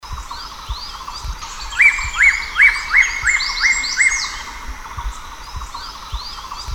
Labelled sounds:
Greater Racket-tailed Drongo (Dicrurus paradiseus)
- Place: Samdrup Jongkhar, Samdrup Jongkhar, Bhutan
- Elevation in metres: 280
- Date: 2020-03-27 07:30